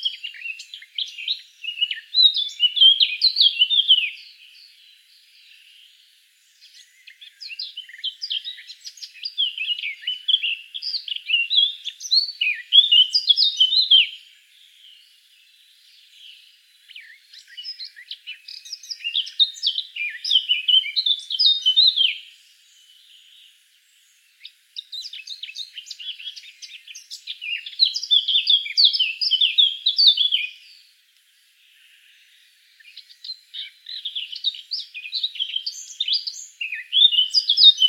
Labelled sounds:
Eurasian Blackcap (Sylvia atricapilla)
- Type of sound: song